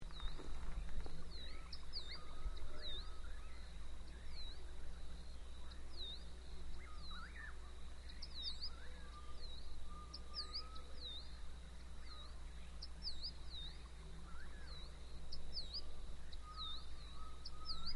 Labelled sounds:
Spot-tailed Nightjar (Hydropsalis maculicaudus)
- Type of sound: song
- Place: Pantanal Wildlife Center, MT, Brazil
- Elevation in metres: 110
- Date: 2011-09-03 05:05
- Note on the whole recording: Pre-dawn singing from several birds in a vast grassy pasture